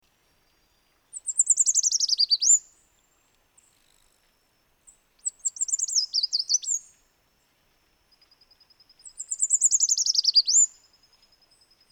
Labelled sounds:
Choco Vireo (Vireo masteri)
- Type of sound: song
- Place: Mashpi Road, Pichincha, Ecuador
- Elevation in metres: 1400
- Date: 2013-02-19 14:20
- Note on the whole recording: song from the same bird as in XC122225, in response to playback